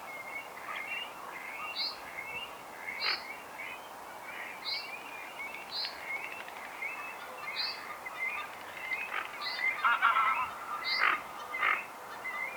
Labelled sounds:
Tufted Duck (Aythya fuligula)
- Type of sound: call